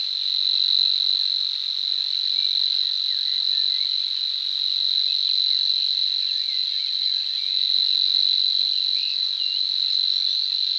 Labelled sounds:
Savi's Warbler (Locustella luscinioides)
- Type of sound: song